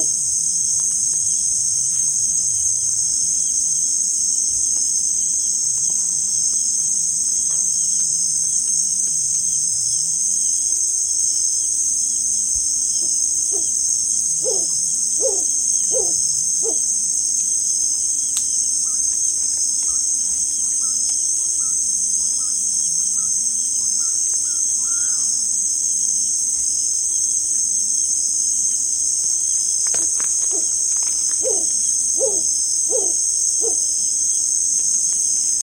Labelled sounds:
Mottled Owl (Strix virgata)
- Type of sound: call